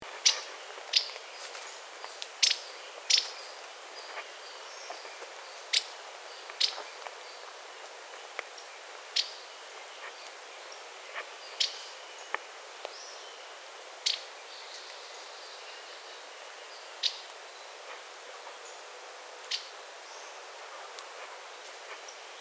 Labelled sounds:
Grey-and-gold Warbler (Myiothlypis fraseri)
- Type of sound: call
- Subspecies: fraseri
- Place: Jorupe reserve, east of Macará, Loja, Ecuador
- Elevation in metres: 600
- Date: 2007-12-17 07:50